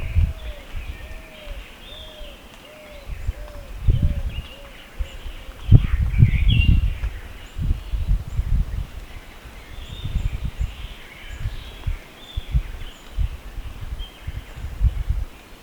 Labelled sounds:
White-capped Fruit Dove (Ptilinopus dupetithouarsii)
- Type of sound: song